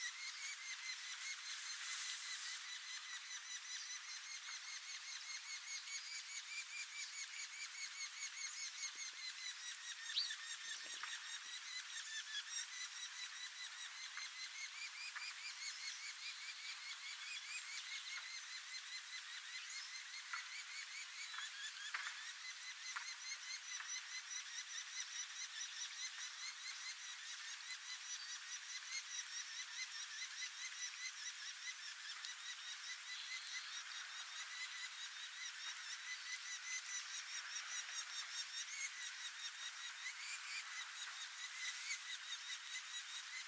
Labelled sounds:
Red-breasted Sapsucker (Sphyrapicus ruber)
- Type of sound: begging call